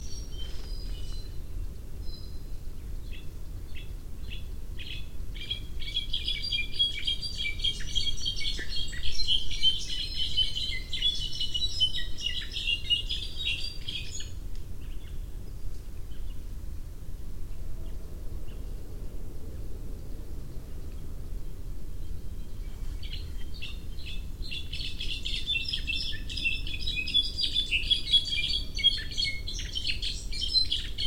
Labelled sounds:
Brown-backed Solitaire (Myadestes occidentalis)
- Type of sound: song
- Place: Mex DF entrance Desierto de los Leones, Mexico
- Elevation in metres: 2900
- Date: 2014-01-06 09:00
- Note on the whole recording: second part atipic. this bird was responding to another father